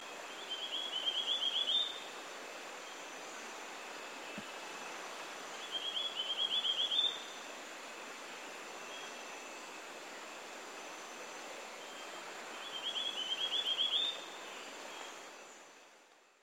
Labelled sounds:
Red-bellied Paradise Flycatcher (Terpsiphone rufiventer)
- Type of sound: song
- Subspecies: neumanni
- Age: adult
- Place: Mikongo, Lope, Ogooué-Ivindo, Gabon
- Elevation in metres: 420
- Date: 2022-10-28 14:30